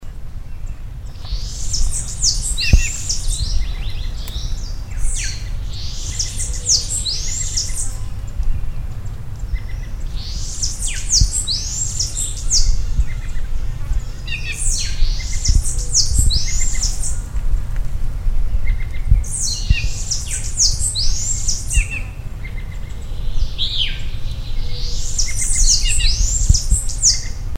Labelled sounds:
Bananaquit (Coereba flaveola)
- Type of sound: song
- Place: Parque Nacional Natural Macuira, Colombia
- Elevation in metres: 500
- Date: 2005-07-05 08:00